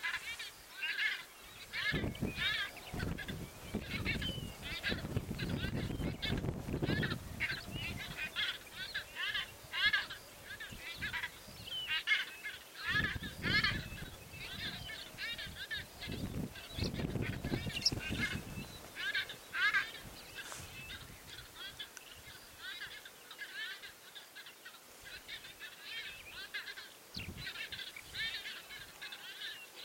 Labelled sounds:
White-bellied Bustard (Eupodotis senegalensis)
- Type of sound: song